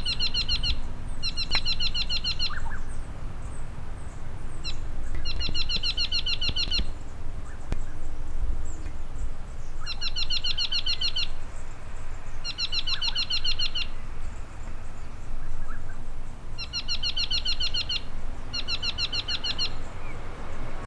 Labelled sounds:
Yunnan Nuthatch (Sitta yunnanensis)
- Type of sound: call